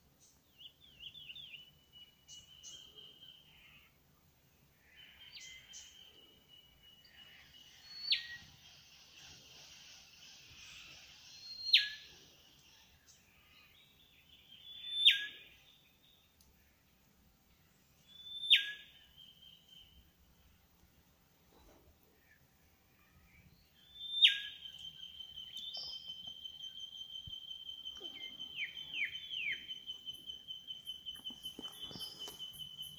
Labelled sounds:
Rufous Whistler (Pachycephala rufiventris)
- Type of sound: song